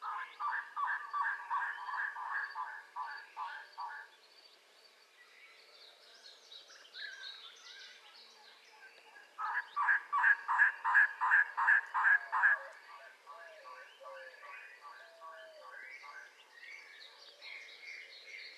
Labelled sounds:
Elegant Trogon (Trogon elegans)
- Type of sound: song